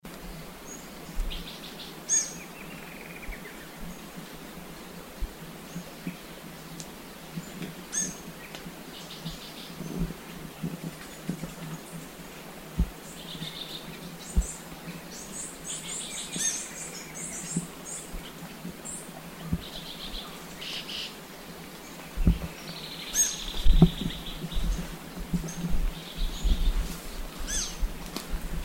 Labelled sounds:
Black-throated Grosbeak (Saltator fuliginosus)
- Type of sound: call
- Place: Juquitiba, São Paulo, Brazil
- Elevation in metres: 700
- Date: 2011-04-06 06:30